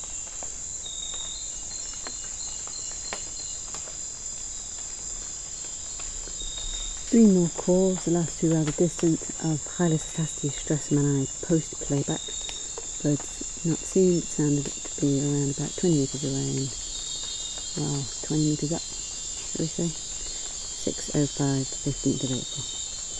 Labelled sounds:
Bar-bellied Woodcreeper (Hylexetastes stresemanni)
- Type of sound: song